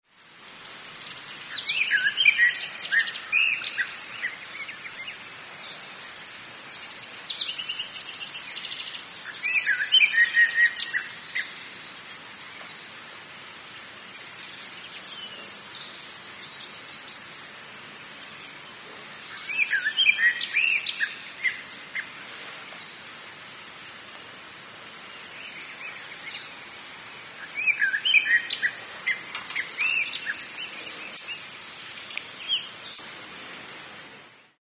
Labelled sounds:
Blue-and-white Mockingbird (Melanotis hypoleucus)
- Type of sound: song
- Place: Las Cumbres, Guatemala
- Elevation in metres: 1700
- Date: 2011-05-07 07:00
- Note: Pine-oak woodland. Residential